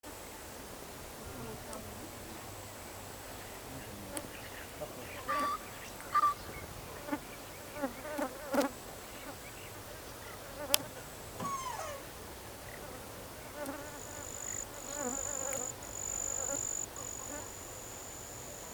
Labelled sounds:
Common Pheasant (Phasianus colchicus)
- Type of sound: song
- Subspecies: turcestanicus
- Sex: male
- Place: Chinaz, Chinaz District, Tashkent Province, Uzbekistan
- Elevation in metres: 260
- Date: 2014-05-12 11:30